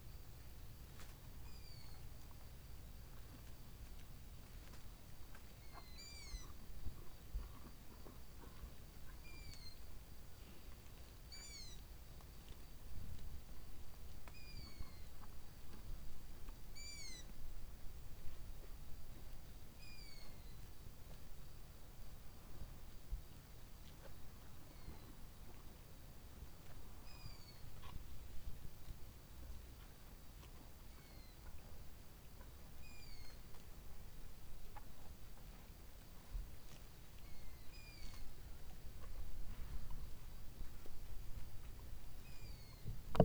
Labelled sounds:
Long-eared Owl (Asio otus)